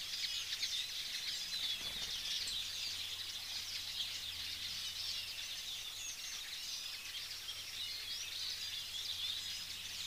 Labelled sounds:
Common Linnet (Linaria cannabina)